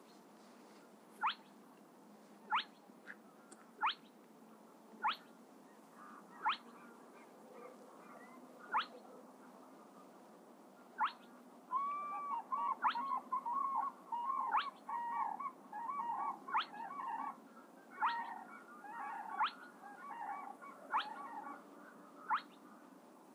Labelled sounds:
Spotted Crake (Porzana porzana)
- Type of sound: song
- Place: Oder-Spree (near Storkow (Mark)), Brandenburg, Germany
- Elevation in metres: 40
- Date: 2021-04-09 05:50